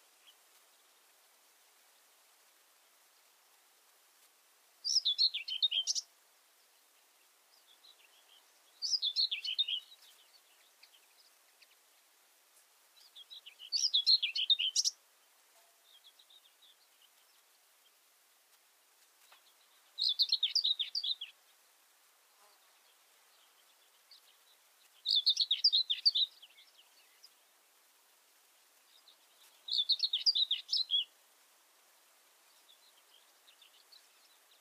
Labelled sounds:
Common Whitethroat (Curruca communis)
- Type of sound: song